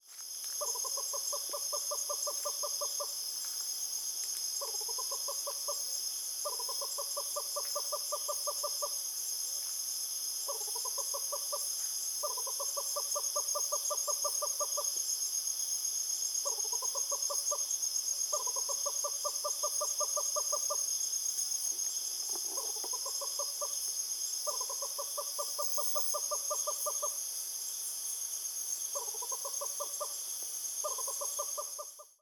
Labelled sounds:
Andaman Scops Owl (Otus balli)
- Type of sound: song
- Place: Kalatang, South Andaman County, Andaman and Nicobar Islands, India
- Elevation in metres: 90
- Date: 2022-12-12 18:30